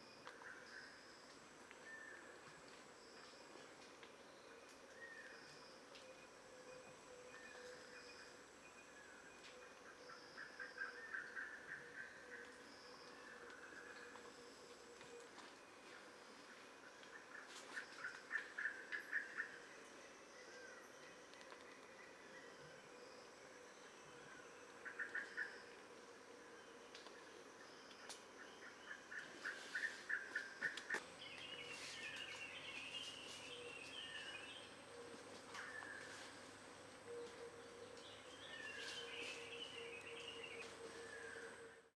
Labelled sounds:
Capuchin Babbler (Turdoides atripennis)
- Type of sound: song